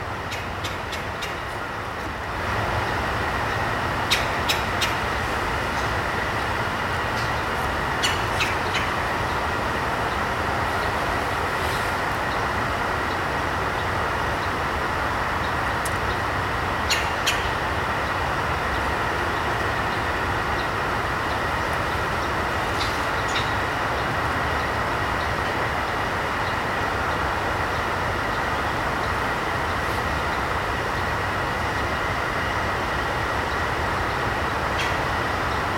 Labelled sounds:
Red-bellied Woodpecker (Melanerpes carolinus)
- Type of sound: call
- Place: Hawk Rise Sanctuary (near Linden), Union County, New Jersey, United States
- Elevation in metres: 0
- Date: 2019-12-10 07:30